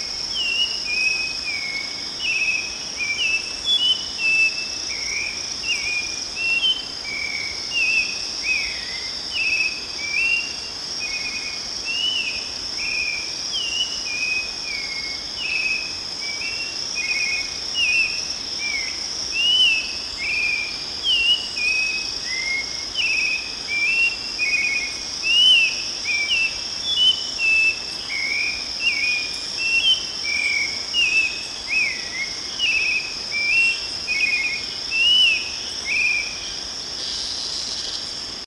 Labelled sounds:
Dagua Thrush (Turdus daguae)
- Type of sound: song